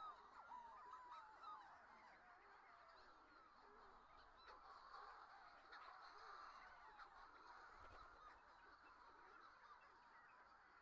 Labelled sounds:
Manx Shearwater (Puffinus puffinus)